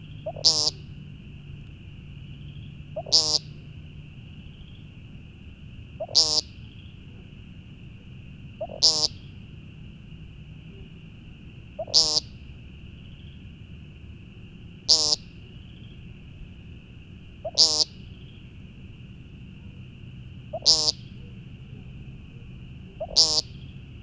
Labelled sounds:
American Woodcock (Scolopax minor)